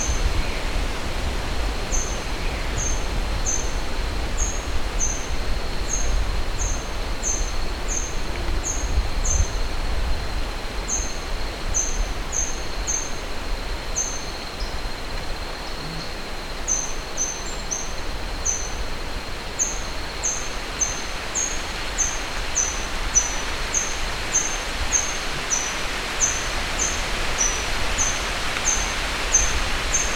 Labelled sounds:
White-chinned Myzomela (Myzomela albigula)
- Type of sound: call
- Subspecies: albigula
- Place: Damunu, Rossel I, Milne Bay Province, Papua New Guinea
- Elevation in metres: 120
- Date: 2017-04-29 07:30